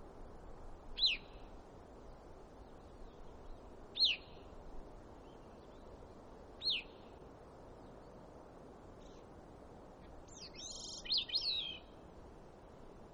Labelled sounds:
Grey-cheeked Thrush (Catharus minimus)